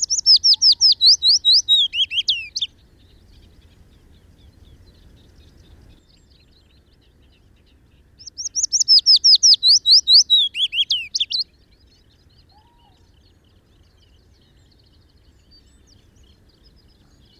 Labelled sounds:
Willow Warbler (Phylloscopus trochilus)
- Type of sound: song